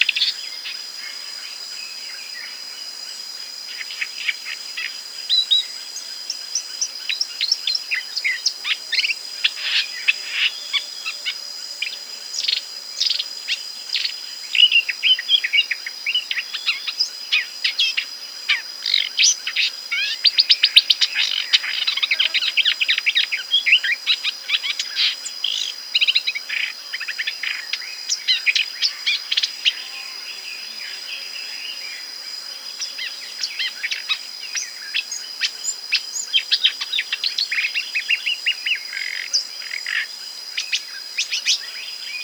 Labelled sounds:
Marsh Warbler (Acrocephalus palustris)
- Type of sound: song